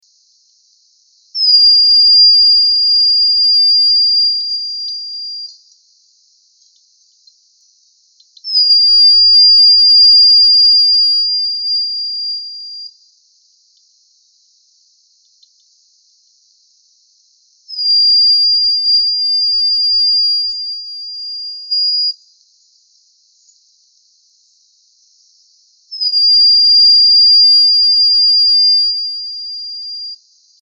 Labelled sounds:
Black-throated Robin (Plesiodryas albonotata)
- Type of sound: song
- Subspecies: griseiventris
- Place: Baliem Valley, Indonesia
- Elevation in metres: 3400
- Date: 2009-07-26